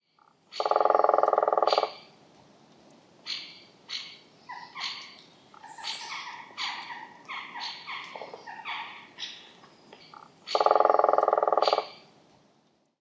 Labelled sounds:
Grey-headed Woodpecker (Picus canus)
- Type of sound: drumming
- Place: Baggböle, Umeå, Västerbottens län, Sweden
- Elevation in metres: 10
- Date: 2024-03-03 08:00
- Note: SNR 45dB (ISO/ITU). Looped track